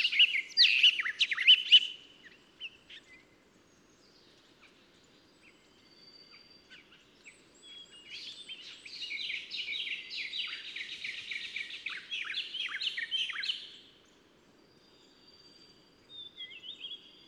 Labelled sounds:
Bronzed Drongo (Dicrurus aeneus)
- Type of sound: song